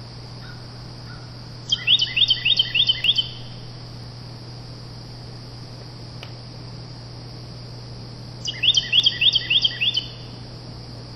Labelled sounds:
Carolina Wren (Thryothorus ludovicianus)
- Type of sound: song